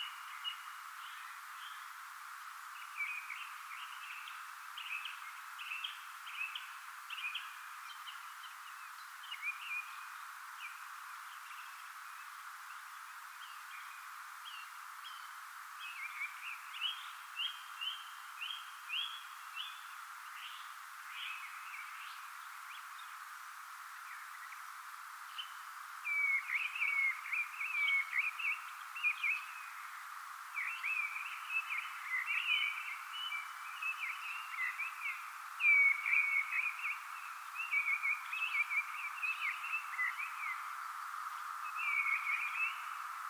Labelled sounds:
Song Thrush (Turdus philomelos)
- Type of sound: song